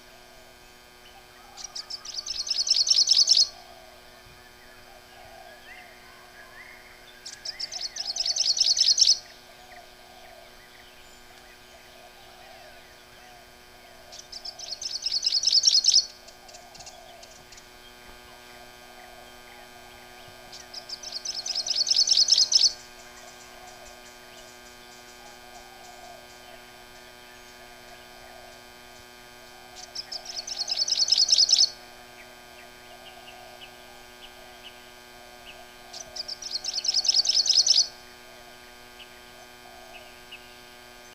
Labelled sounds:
Grey-breasted Prinia (Prinia hodgsonii)